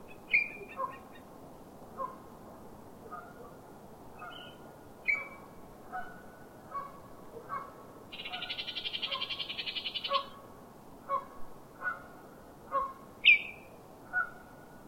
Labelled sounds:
Bullock's Oriole (Icterus bullockii)
- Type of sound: call, chatter, song
- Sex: male
- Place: Eastside Bosque, South of Rio Bravo, Albuquerque, NM, United States
- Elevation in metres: 1500
- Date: 2017-04-30 10:37
- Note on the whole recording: Cottonwood grove near canal. There were 3 males and 1 female in the area. Only one of the males is on this recording. Canada goose honking repeatedly in background